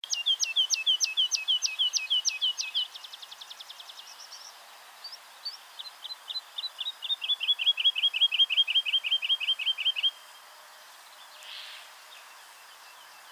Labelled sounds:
Woodlark (Lullula arborea)
- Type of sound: song
- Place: D, NW, GL, Wahner Heide, Geisterbusch, Germany
- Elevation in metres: 70
- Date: 2020-06-03 09:25